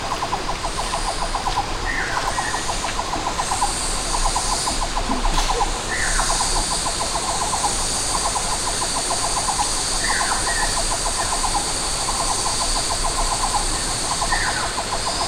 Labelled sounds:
Chinese Barbet (Psilopogon faber)
- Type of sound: song
- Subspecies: sini
- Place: Jiuliushan NR, Jiangxi, China
- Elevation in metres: 400
- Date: 2017-05-02 09:00